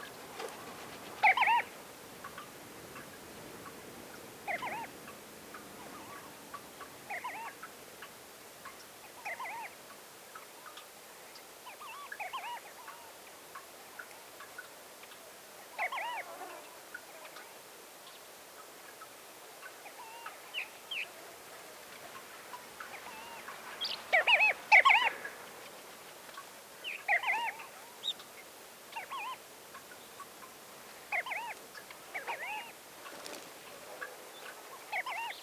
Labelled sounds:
Namaqua Sandgrouse (Pterocles namaqua)
- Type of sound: call